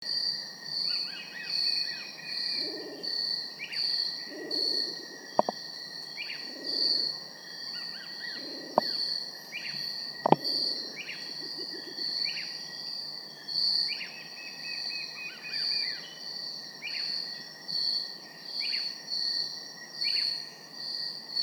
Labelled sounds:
Tawny-browed Owl (Pulsatrix koeniswaldiana)
- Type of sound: call, song
- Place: Sucupira - Santa Cruz Cabrália, Bahia, Brazil
- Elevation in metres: 80
- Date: 2013-10-18 07:00
- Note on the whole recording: FCF01074 - Fonoteca Casa da Floresta